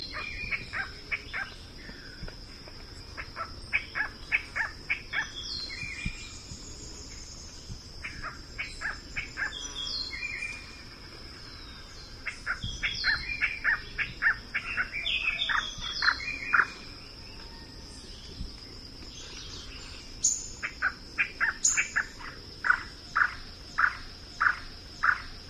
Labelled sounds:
Jet Antbird (Cercomacra nigricans)
- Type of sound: call, song
- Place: Hotel Tinamú Birding Nature Reserve, Colombia
- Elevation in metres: 1000
- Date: 2016-08-19 06:30